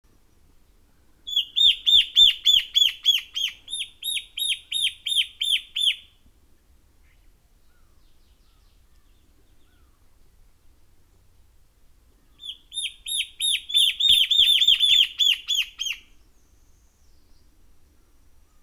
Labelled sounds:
Slender Antbird (Rhopornis ardesiacus)
- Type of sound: song
- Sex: female, male
- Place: Boa Nova, BA - dry forest, Brazil
- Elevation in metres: 650
- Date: 2002-07-25 08:29
- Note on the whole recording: mata de cipó - same birds as in XC80273